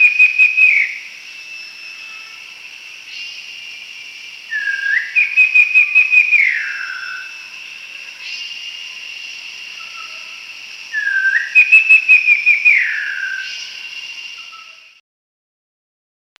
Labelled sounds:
Large Wren-Babbler (Turdinus macrodactylus)
- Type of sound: song